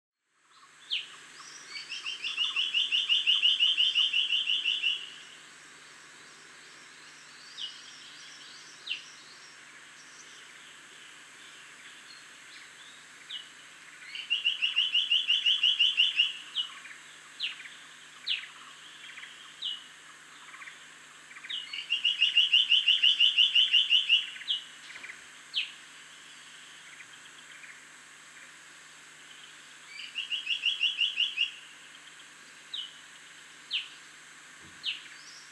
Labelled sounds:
Large Woodshrike (Tephrodornis virgatus)
- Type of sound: song
- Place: Deremakot forest reserve, Sabah, Borneo, Malaysia
- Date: 2017-02-08 15:00